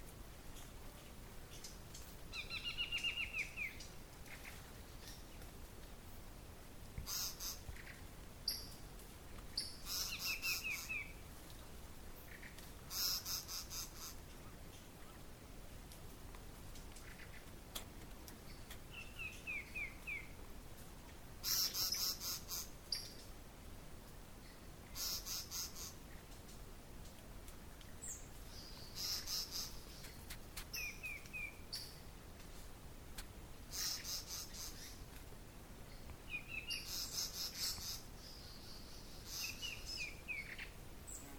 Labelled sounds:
Red-bellied Paradise Flycatcher (Terpsiphone rufiventer)
- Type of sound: call, calls of feeding party
- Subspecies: fagani
- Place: Forêt de la Lama, Benin
- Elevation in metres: 60
- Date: 2010-01-24 12:00